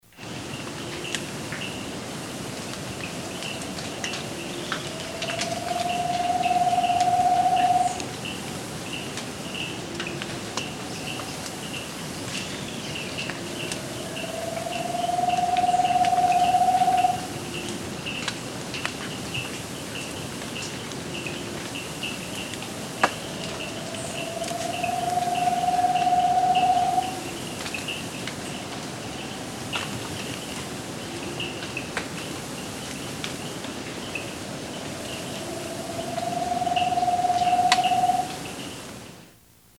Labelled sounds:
Undulated Antpitta (Grallaria squamigera)
- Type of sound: song
- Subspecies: squamigera
- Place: Azuay: Cañayacu 7 km NNE Chaucha, Ecuador
- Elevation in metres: 3250
- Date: 1995-02-08